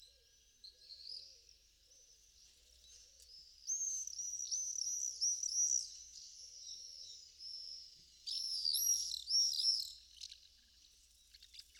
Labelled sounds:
Common Swift (Apus apus)
- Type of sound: flight call
- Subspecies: apus
- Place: Saint-Bauzille-de-Putois, Hérault, Occitanie, France
- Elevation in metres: 140
- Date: 2019-05-13 09:00